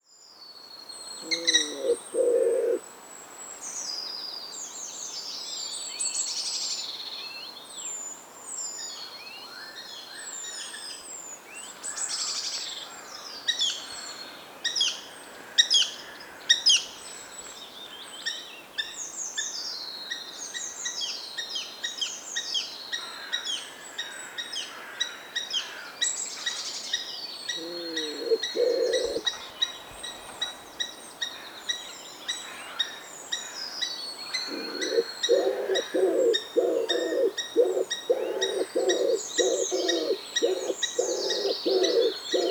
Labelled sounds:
Eurasian Hobby (Falco subbuteo)
- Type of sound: call, flight call
- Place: Viikki-Vanhankaupunginlahti, Helsinki, Uusimaa, Finland
- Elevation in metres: 0
- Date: 2021-05-16 08:30